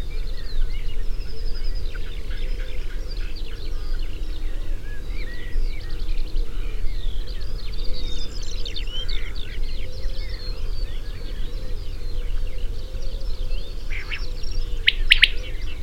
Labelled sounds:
Common Quail (Coturnix coturnix)
- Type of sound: call